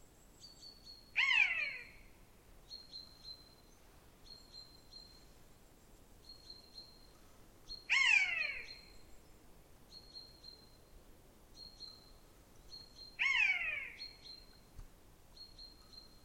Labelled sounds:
Common Buzzard (Buteo buteo)